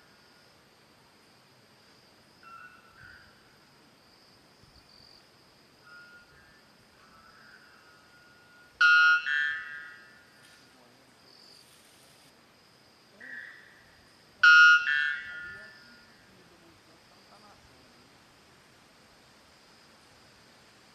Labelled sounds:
White Bellbird (Procnias albus)
- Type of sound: song